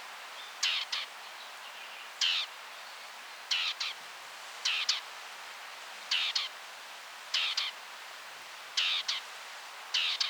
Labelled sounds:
Dartford Warbler (Curruca undata)
- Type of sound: alarm call